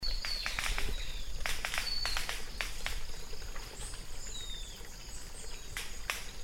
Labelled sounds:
Red-billed Ground Cuckoo (Neomorphus pucheranii)
- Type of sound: bill snap
- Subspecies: pucheranii
- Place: Mitú, Vaupés (Amazonia), Colombia
- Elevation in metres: 190
- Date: 2014-08-02 09:00